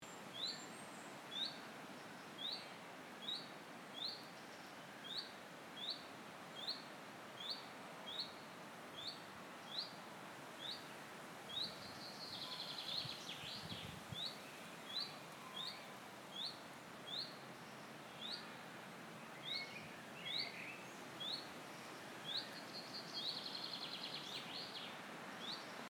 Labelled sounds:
Common Chiffchaff (Phylloscopus collybita)
- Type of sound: call
- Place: Weisdale, Shetland Islands, Scotland, United Kingdom
- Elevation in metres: 50
- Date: 2019-06-17 13:30